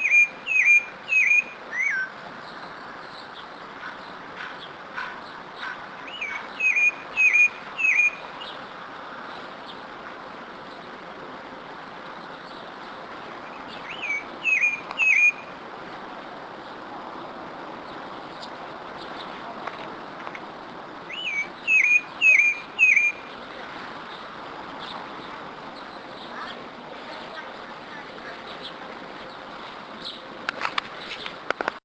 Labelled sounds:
Rufous-bellied Thrush (Turdus rufiventris)
- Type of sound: song